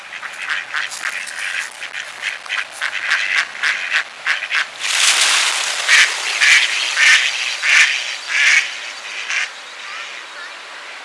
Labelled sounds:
Mallard (Anas platyrhynchos)
- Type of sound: alarm call, call, flight call
- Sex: female, male
- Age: adult
- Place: Vado ligure, Provincia di Savona, Liguria, Italy
- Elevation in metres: 0
- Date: 2022-10-02 15:30
- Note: flock of about 6 birds (males and fenales), first on th ewather, then in flight. There was a ft Northern Showeler with them, but apparently silent